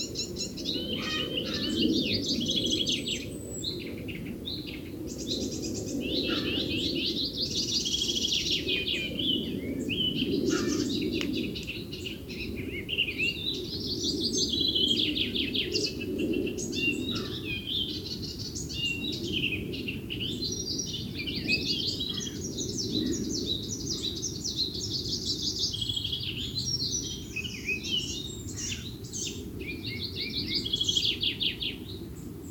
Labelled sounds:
Icterine Warbler (Hippolais icterina)
- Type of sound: song